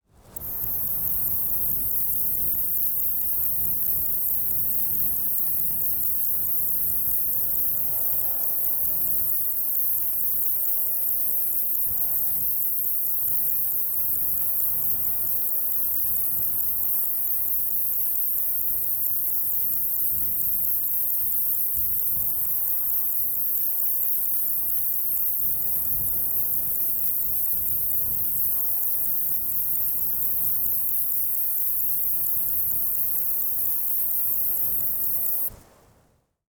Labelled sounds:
Fat-bellied Saddle Bush-cricket (Pycnogaster jugicola)
- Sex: male
- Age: adult
- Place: Sierra Norte (near Navacerrada), Madrid, Community of Madrid, Spain
- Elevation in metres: 2000
- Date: 2016-08-14 19:05
- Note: Temperature unknown. ? + me66